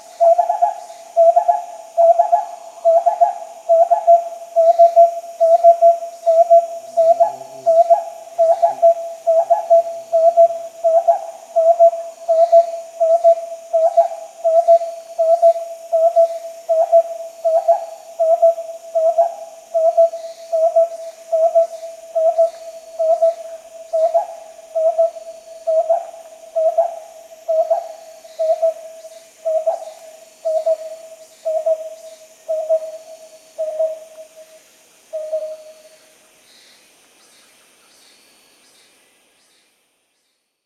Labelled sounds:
Golden-whiskered Barbet (Psilopogon chrysopogon)